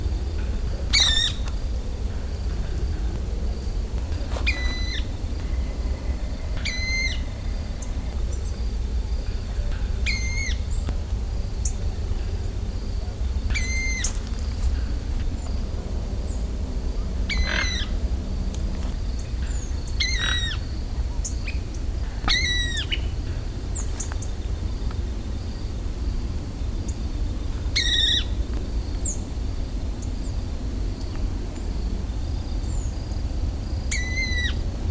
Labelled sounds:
Narrow-billed Woodcreeper (Lepidocolaptes angustirostris)
- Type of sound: alarm call
- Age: adult
- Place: Sede campestre da ADUFG, Hidrolândia, Goiás, Brazil
- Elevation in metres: 750
- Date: 2023-06-24 8:10
- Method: in the hand